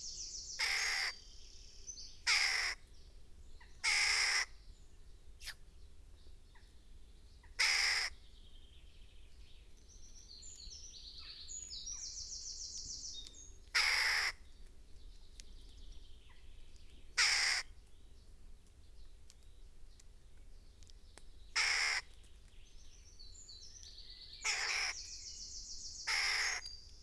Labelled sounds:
Western Jackdaw (Coloeus monedula)
- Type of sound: call